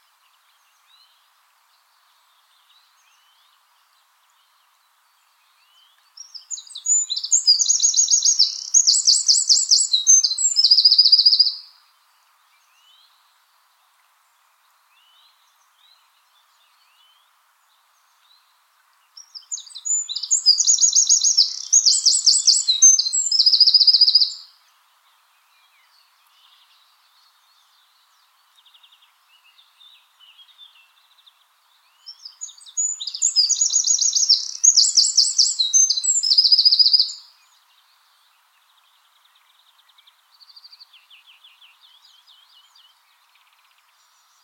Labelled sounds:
Eurasian Wren (Troglodytes troglodytes)
- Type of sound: song